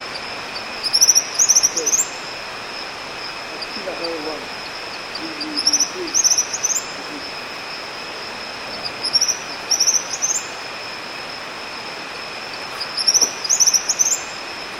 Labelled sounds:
Tropical Kingbird (Tyrannus melancholicus)
- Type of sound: song
- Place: Cordillera Escalera, San Martin, Peru
- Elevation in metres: 1100
- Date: 2014-05-19 07:00